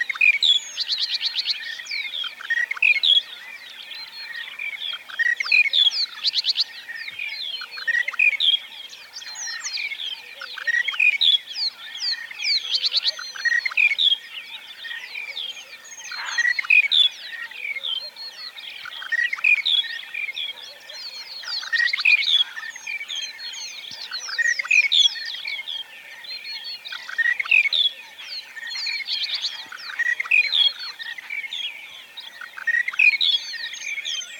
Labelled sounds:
Monotonous Lark (Mirafra passerina)
- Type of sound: song